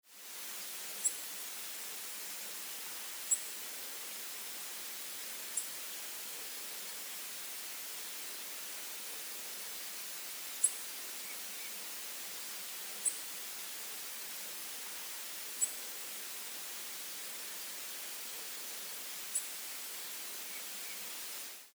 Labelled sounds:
White-browed Conebill (Conirostrum ferrugineiventre)
- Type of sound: call
- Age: adult
- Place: Santa Teresa, La Convención, Cuzco, Peru
- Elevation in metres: 3600
- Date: 2019-10-09 09:53